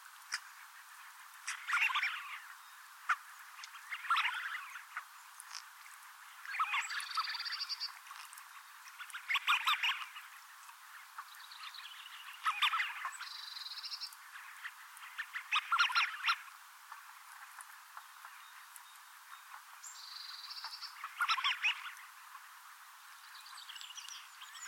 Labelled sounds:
Tufted Duck (Aythya fuligula)